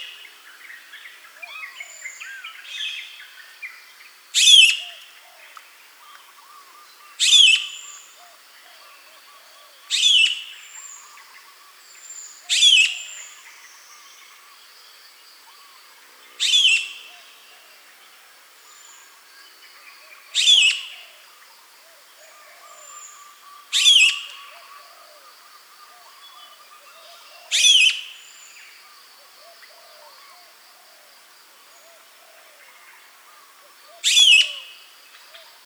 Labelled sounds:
Javan Cuckooshrike (Coracina javensis)
- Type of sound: call